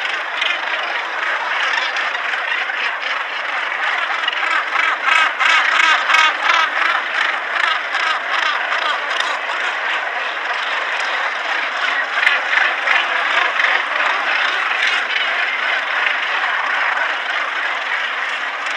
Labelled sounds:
Northern Gannet (Morus bassanus)
- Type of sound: call